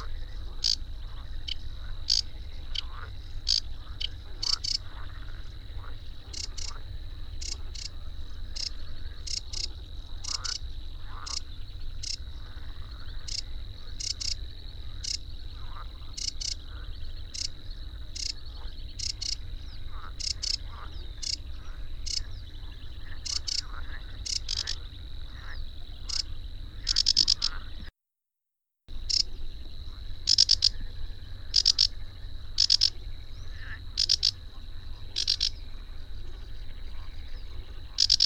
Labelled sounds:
Sedge Warbler (Acrocephalus schoenobaenus)
- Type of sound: song